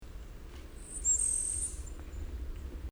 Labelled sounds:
Slaty Finch (Haplospiza rustica)
- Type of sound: call
- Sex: male
- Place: Muñeco, Cartago, Costa Rica
- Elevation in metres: 1800
- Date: 2003-04-19
- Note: one of 3 song types recorded at site